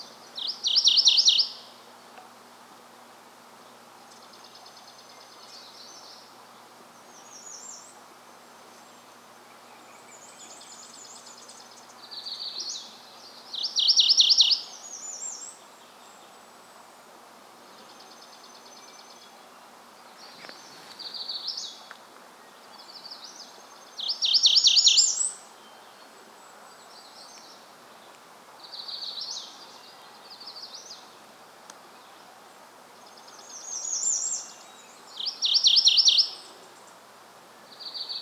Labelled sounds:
Mourning Warbler (Geothlypis philadelphia)
- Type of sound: song
- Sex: male
- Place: Cape Breton (near Albert Bridge), Cape Breton Regional Municipality, Nova Scotia, Canada
- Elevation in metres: 50
- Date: 2018-06-10 06:53
- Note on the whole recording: Male Mourning Warbler observed singing Wet mixed forest with many snags and a stream nearby